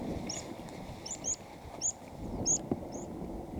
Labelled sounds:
European Rock Pipit (Anthus petrosus)
- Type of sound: flight call
- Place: Lanchéres, Somme, Hauts-de-France, France
- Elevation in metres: 0
- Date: 2019-02-24 11:30
- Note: 2 birds flying off